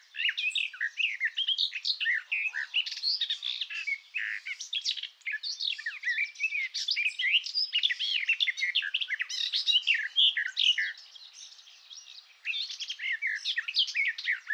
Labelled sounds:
Garden Warbler (Sylvia borin)
- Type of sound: song